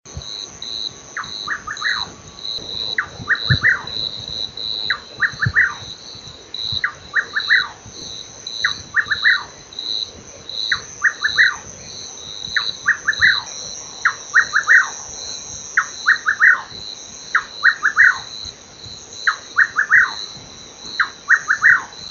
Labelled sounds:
Rufous Nightjar (Antrostomus rufus)
- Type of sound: call
- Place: Baritu, Salta, Argentina
- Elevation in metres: 850
- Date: 2002-11-10 20:45
- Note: after play back